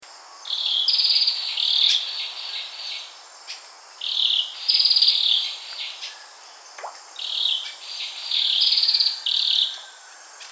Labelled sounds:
Dark-necked Tailorbird (Orthotomus atrogularis)
- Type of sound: call, song
- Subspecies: major
- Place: Tioman Island, south of Juara Village, Malaysia
- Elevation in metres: 1
- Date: 2013-09-28 07:19